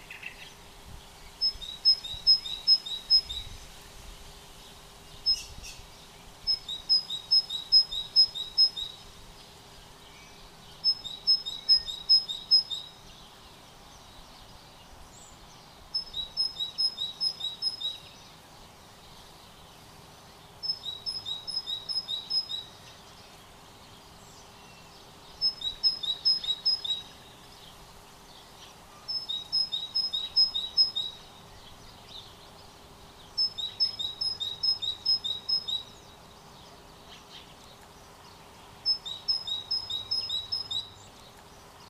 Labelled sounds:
Great Tit (Parus major)